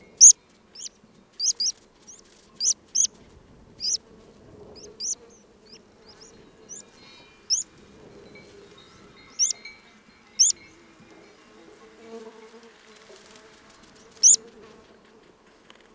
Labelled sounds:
Water Pipit (Anthus spinoletta)
- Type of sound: flight call
- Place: L'Alpette, massif de la Grande Chartreuse, France
- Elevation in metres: 1500
- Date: 2015-08-05 15:04